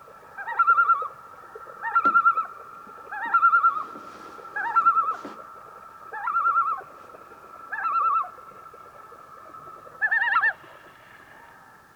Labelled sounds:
Common Loon (Gavia immer)